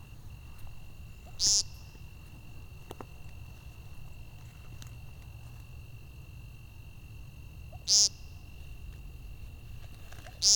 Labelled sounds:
American Woodcock (Scolopax minor)
- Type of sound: call